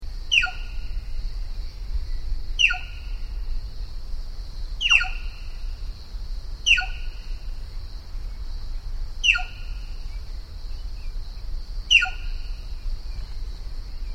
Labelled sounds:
Plush-crested Jay (Cyanocorax chrysops)
- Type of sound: call
- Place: Samaipata, Santa Cruz 1630 -, Bolivia
- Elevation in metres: 1800
- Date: 1992-12-27 17:30